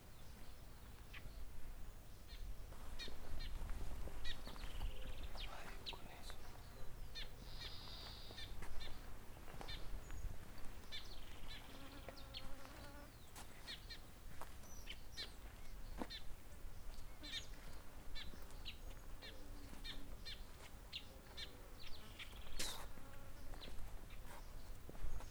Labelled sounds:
Greyish Baywing (Agelaioides badius)
- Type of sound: llamada
- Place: Reserva Pedro Luro, Toay, La Pampa, Argentina
- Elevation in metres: 190
- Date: 2011-11-13